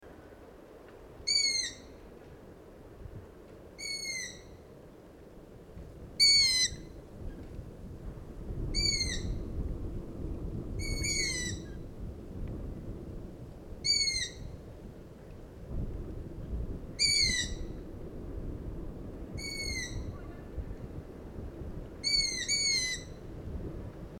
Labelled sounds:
Long-eared Owl (Asio otus)
- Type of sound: calls of fledged juveniles
- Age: juvenile
- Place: Shapsha, Khanty-Mansiyskiy Autonomous Okrug, Russia, Russian Federation
- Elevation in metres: 50
- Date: 2009-06-14 23:47
- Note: Slightly out of focus, three juveniles seen